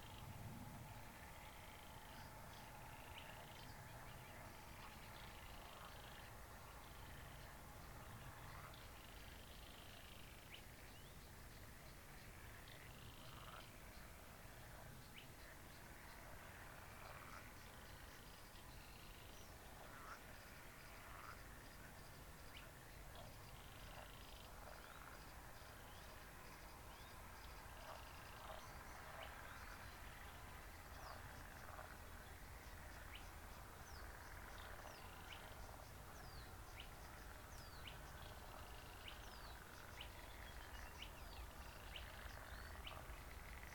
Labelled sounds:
Baillon's Crake (Zapornia pusilla)
- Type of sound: song